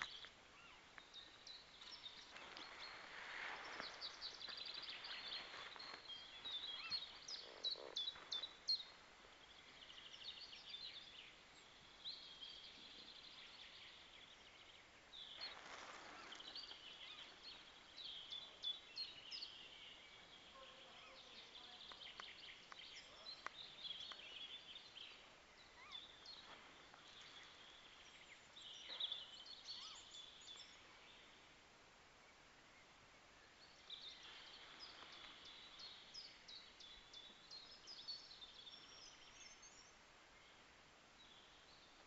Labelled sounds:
Western Marsh Harrier (Circus aeruginosus)